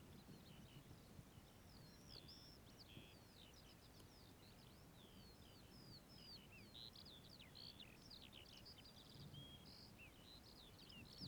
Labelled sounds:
Eurasian Skylark (Alauda arvensis)
- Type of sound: song